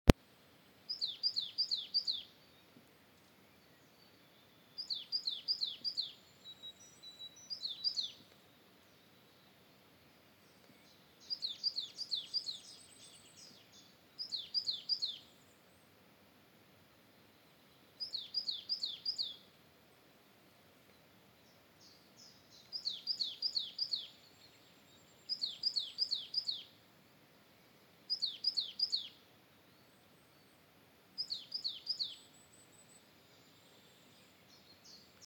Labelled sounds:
Coal Tit (Periparus ater)
- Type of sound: song
- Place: Casali del Manco, Province of Cosenza, Calabria, Italy
- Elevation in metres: 1400
- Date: 2023-05-10 16:23